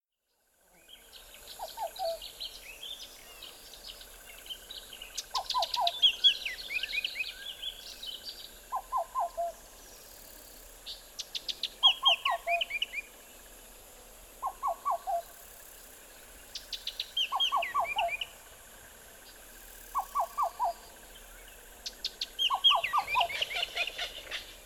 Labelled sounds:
Madagascar Cuckoo (Cuculus rochii)
- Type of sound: song
- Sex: male
- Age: adult
- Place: Soetdoring Nature Reserve (near Soutpan), Lejweleputswa, Free State, South Africa
- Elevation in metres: 1300
- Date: 2021-01-23 13:00
- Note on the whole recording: This individual bird has been present in the same general area since at least mid-December 2020. It is now calling less frequently than was the case in December, but its general calling behaviour apparently remains the same. The bird calls from a perched position, uttering a number of repetitive 3- to 4-note song phrases. The initial 1 or 2 phrases of a strophe comprise 3 notes, while the remainder of phrases comprise 4 notes. The bird utters these phrases immediately after alighting on a perch, usually in the mid- to lower stratum of trees in the riverine fringing woodland habitat where it occurs. After repeating the song phrases a number of times, the bird becomes silent, before flying off to a new perch or fetching hairy caterpillars on which it feeds. These are either gleaned from the bark or from branches in the mid-stratum, or close to or very lose to ground level. This recording is a 2 minute section of an unusually long, continuous bout of singing, which lasted for 8 minutes in total. This bird appears to associate closely with Red-chested Cuckoos (Cuculus solitarius) in the immediate vicinity, apparently moving closely with a female of this species. The Madagascan Cuckoo has been observed to perform sideways- as well as up-and-down movements of its tail when alighting on a perch; could this possibly be a form of courtship behaviour, directed towards a female Red-chested Cuckoo in the absence of a conspecific female?